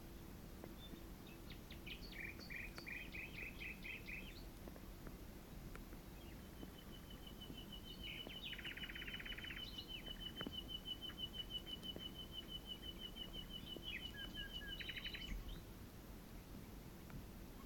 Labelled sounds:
Common Nightingale (Luscinia megarhynchos)
- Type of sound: call
- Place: Region Hannover (near Uetze), Niedersachsen, Germany
- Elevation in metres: 60
- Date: 2021-04-30 23:30